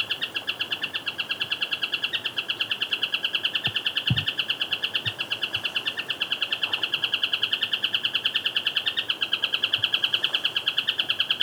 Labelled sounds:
Diademed Tapaculo (Scytalopus schulenbergi)
- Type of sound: song